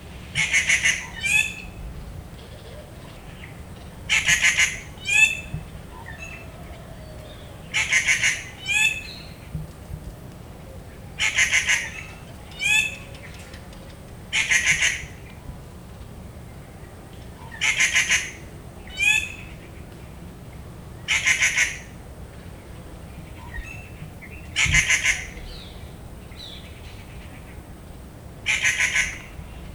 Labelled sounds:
Rufous Treepie (Dendrocitta vagabunda)